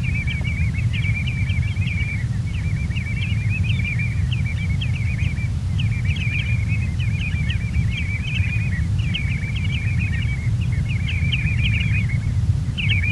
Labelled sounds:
Common Redshank (Tringa totanus)
- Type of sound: nocturnal flight call